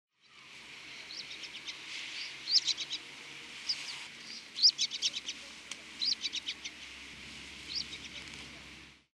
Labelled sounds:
Ankober Serin (Crithagra ankoberensis)
- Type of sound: call
- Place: Gemessa Gedel, Ethiopia
- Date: 2015-12-02 17:00
- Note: Calls of a small flock moving along a cliff side